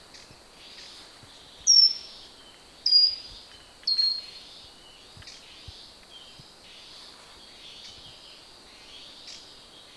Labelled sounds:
Pygmy Cupwing (Pnoepyga pusilla)
- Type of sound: song
- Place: KM21 Ridge Trail, Doi Angkhang, Chiang Mai, Thailand
- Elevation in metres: 1600
- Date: 2014-03-02 17:45
- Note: One close to ground, on evergreen forest slope with bamboo. Below km 21, northeast of Ban Luang